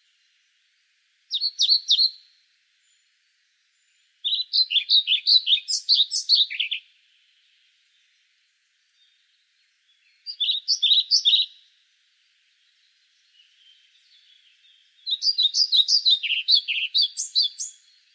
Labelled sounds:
European Pied Flycatcher (Ficedula hypoleuca)
- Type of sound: song